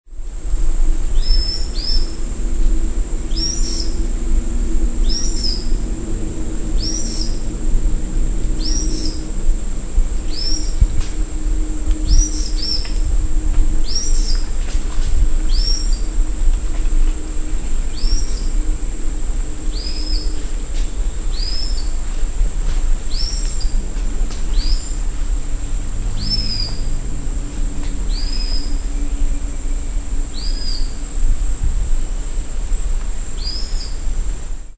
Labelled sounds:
Swallow-winged Puffbird (Chelidoptera tenebrosa)
- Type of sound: call?
- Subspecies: tenebrosa
- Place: Allpahuayo-Mishana Reserve, Loreto, Peru
- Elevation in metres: 150
- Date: 2010-05-27 12:00
- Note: 2 birds present